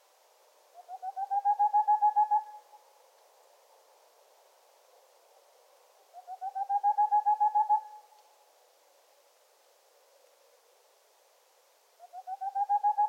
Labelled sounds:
Boreal Owl (Aegolius funereus)
- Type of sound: song
- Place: Signaldalen, Storfjord, Troms, Norway
- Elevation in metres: 90
- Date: 2015-03-16 21:00
- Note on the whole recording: Zoon H6 Telinga stereo handheld, -12C and crispy snow on ground. Distance ab. 15 meters